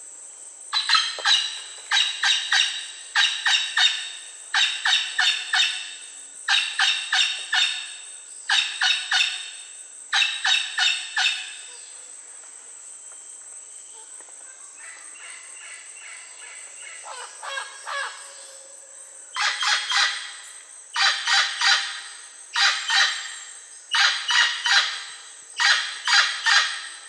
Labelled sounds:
Southern Mealy Amazon (Amazona farinosa)
- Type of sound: call
- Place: Achiote Road, Colón, Panama
- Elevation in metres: 110
- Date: 2019-01-27 17:00